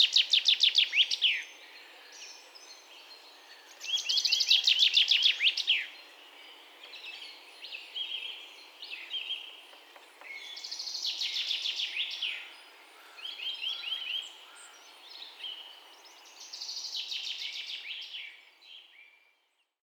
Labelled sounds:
Common Chaffinch (Fringilla coelebs)
- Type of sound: song